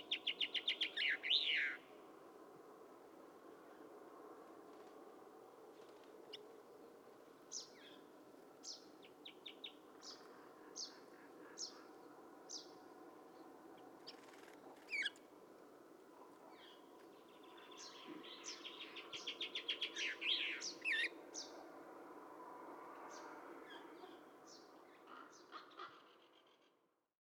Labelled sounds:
Tenerife Blue Chaffinch (Fringilla teydea)